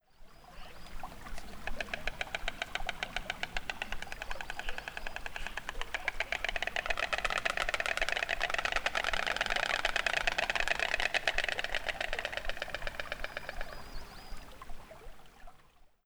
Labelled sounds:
White Stork (Ciconia ciconia)
- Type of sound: Bill clapping
- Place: Villablino (near Riolago), León, Castilla y León, Spain
- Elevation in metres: 1200
- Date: 2023-02-16 12:30